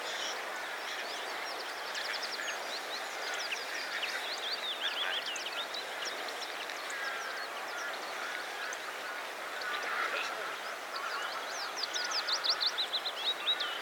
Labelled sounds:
Little Bunting (Emberiza pusilla)
- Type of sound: flight call
- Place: Eemshaven, Het Hogeland, Groningen, Netherlands
- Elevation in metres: 0
- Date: 2023-04-22 07:00